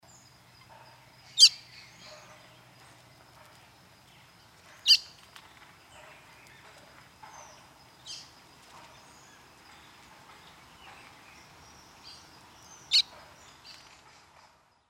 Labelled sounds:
Red-cowled Cardinal (Paroaria dominicana)
- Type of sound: call
- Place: Chapada do Araripe. National Forest above Crato, Brazil
- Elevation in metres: 900
- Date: 2001-11-16 06:25
- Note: Disused airfield above Crato. Dry forest. Calls after playback of own call. Same as natural calls but at shorter intervals